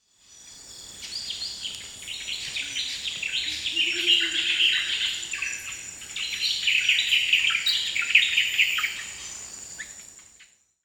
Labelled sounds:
Bronzed Drongo (Dicrurus aeneus)
- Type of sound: song
- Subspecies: aeneus
- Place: Huai Kha Khaeng Wildlife Sanctuary, Nakhon Sawan, Thailand
- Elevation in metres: 220
- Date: 2014-12-06 18:30